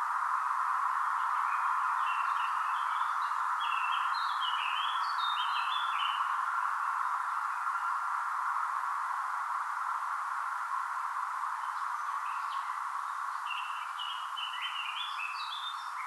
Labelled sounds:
Eurasian Blackcap (Sylvia atricapilla)
- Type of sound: song